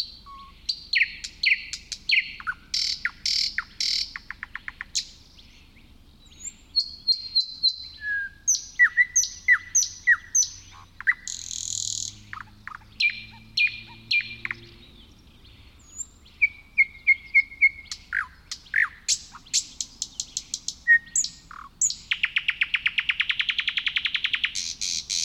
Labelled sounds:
Thrush Nightingale (Luscinia luscinia)
- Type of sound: song